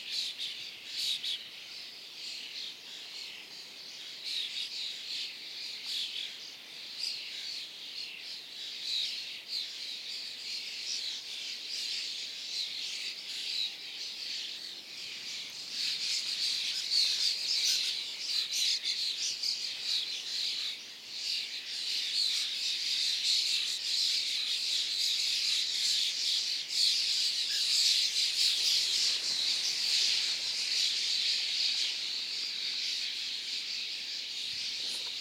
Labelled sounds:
Common Starling (Sturnus vulgaris)
- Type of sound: call